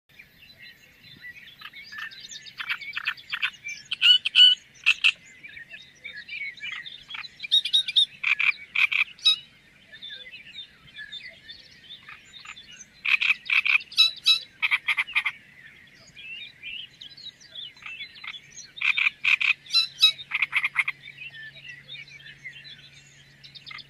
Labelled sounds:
Great Reed Warbler (Acrocephalus arundinaceus)
- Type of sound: song
- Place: Oder-Spree (near Spreenhagen), Brandenburg, Germany
- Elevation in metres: 40
- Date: 2018-04-29 04:59